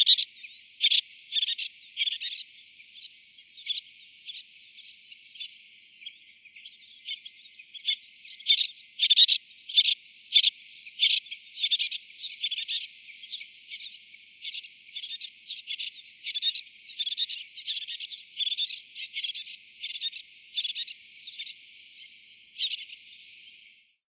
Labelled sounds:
Little Tern (Sternula albifrons)
- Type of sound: call